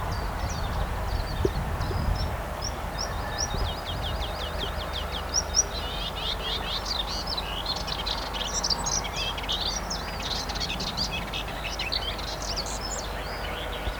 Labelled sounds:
Melodious Warbler (Hippolais polyglotta)
- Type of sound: song
- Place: Arrondissement de Béthune (near Vermelles), Pas-de-Calais, Hauts-de-France, France
- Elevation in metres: 30
- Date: 2023-05-11 12:23